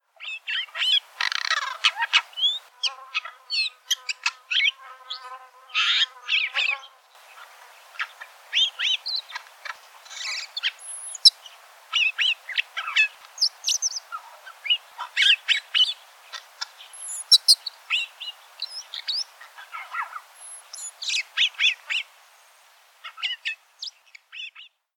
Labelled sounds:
Pied Starling (Lamprotornis bicolor)
- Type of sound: call
- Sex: male
- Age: adult
- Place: Moqhaka Local Municipality, Northern Free State, Free State, South Africa
- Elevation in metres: 1300
- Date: 2020-03-13 14:00
- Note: Bird was displaying from telephone pole for female